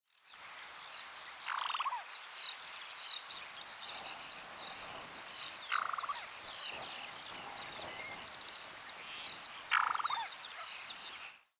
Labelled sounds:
Black-bellied Sandgrouse (Pterocles orientalis)
- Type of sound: flight call
- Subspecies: arenarius
- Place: Akchi, Alakol lake, Kazakhstan
- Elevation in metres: 360
- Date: 2013-07-08 10:20